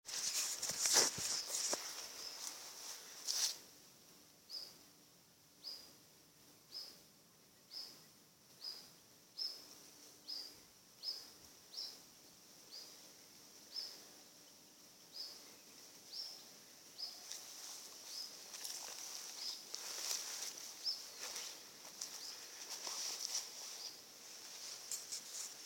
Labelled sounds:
Common Chiffchaff (Phylloscopus collybita)
- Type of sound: call
- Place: Gmina Żmigród (near Książęca Wieś), Trzebnica County, Lower Silesian Voivodeship, Poland
- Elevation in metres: 90
- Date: 2022-09-29 12:30